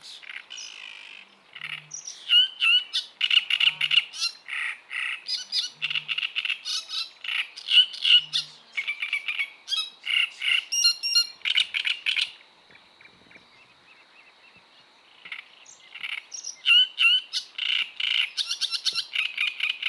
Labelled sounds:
Great Reed Warbler (Acrocephalus arundinaceus)
- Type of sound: song